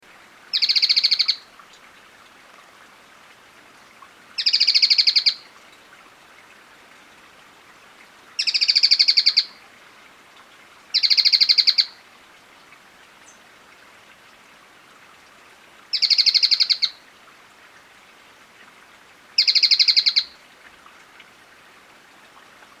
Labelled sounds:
Silvery-fronted Tapaculo (Scytalopus argentifrons)
- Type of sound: song
- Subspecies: argentifrons
- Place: San Gerardo Biological Station, Guanacaste, Costa Rica
- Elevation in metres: 1200
- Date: 2019-02-08